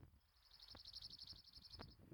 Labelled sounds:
Cirl Bunting (Emberiza cirlus)
- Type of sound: song
- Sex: male
- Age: adult
- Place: Rebigue, Haute-Garonne, Occitanie, France
- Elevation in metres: 280
- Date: 2020-04-25 10:00